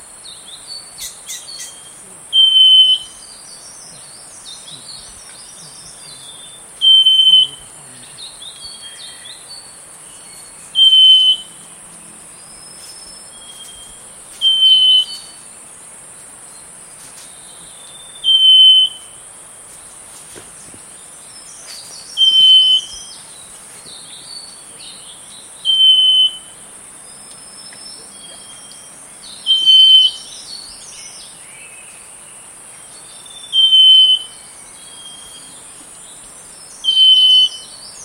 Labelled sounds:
Eyebrowed Wren-Babbler (Napothera epilepidota)
- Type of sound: call
- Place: Gunung Gede National Park, Java, Indonesia
- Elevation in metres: 1800
- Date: 2015-10-24 07:30